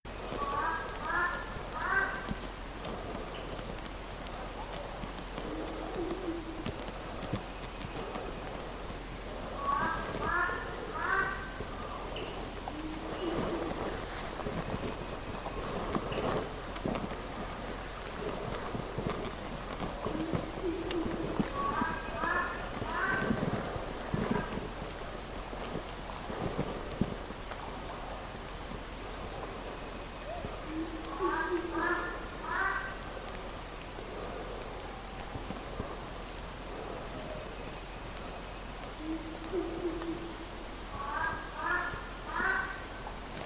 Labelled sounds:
Collared Brushturkey (Talegalla jobiensis)
- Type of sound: call
- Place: Karawari River near Karawari Lodge, Wosera-Gawi, East Sepik Province, Papua New Guinea
- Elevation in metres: 40
- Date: 2010-07-20 07:00
- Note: Heard far more than seen